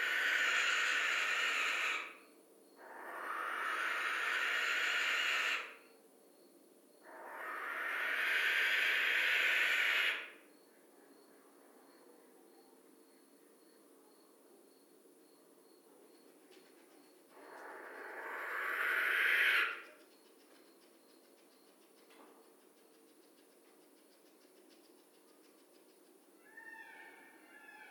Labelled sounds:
Western Barn Owl (Tyto alba)
- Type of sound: call